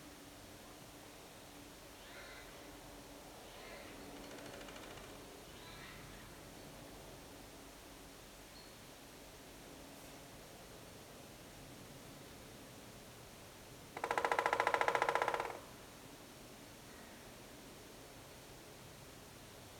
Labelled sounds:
Eurasian Three-toed Woodpecker (Picoides tridactylus)
- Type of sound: drumming